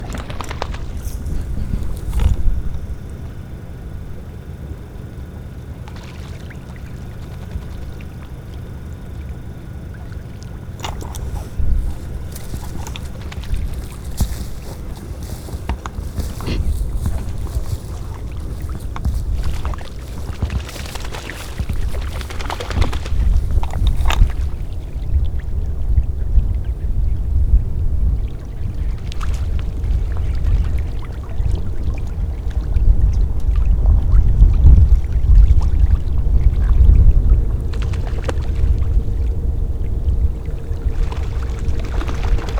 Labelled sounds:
Northern Shoveler (Spatula clypeata)
- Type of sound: call
- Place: Galloway, Atlantic County, New Jersey, United States
- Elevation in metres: 0
- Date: 2022-12-27 09:00